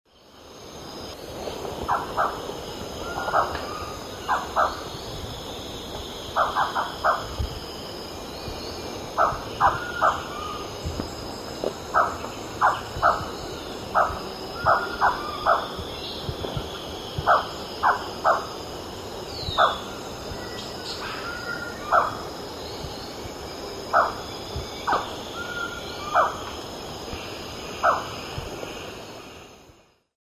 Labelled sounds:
White-shouldered Antshrike (Thamnophilus aethiops)
- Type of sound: call
- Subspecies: aethiops
- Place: Napo: El Para, E of Archidona, Ecuador
- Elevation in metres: 750
- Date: 2002-07-15 08:40